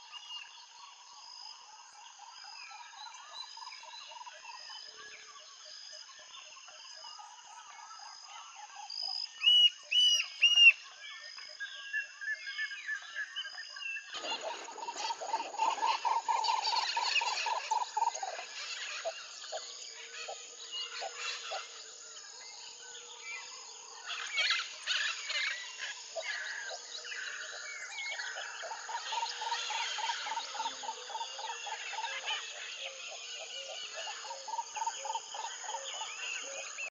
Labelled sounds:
Green Ibis (Mesembrinibis cayennensis)
- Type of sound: call